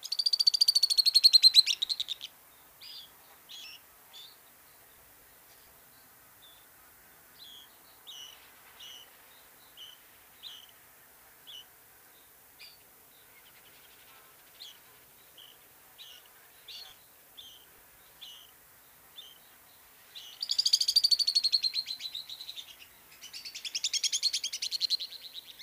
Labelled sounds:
White-throated Swift (Aeronautes saxatalis)